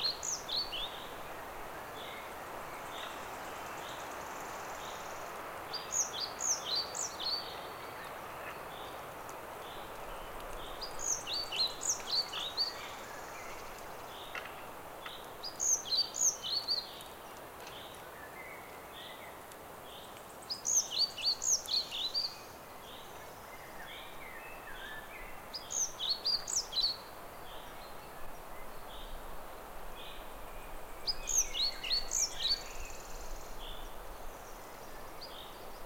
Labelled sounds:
European Pied Flycatcher (Ficedula hypoleuca)
- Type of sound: song